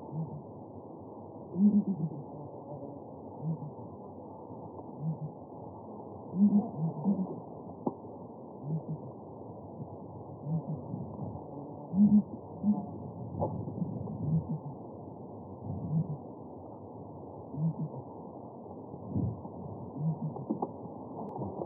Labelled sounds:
Southern Ground Hornbill (Bucorvus leadbeateri)
- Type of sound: call